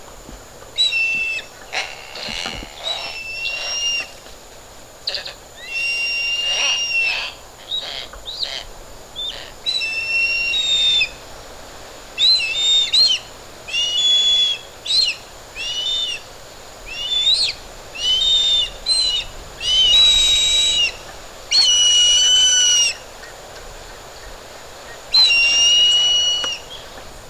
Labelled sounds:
Black-collared Hawk (Busarellus nigricollis)
- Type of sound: call
- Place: Apure, Hato el Cedral, Venezuela
- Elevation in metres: 80
- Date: 1992-11-01
- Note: Adult (croaking) feeding a fledgling (screaming) near nest